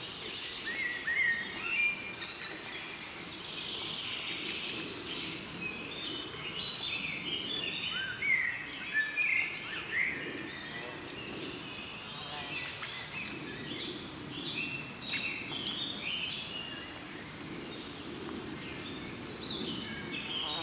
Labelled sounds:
Collared Flycatcher (Ficedula albicollis)
- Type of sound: song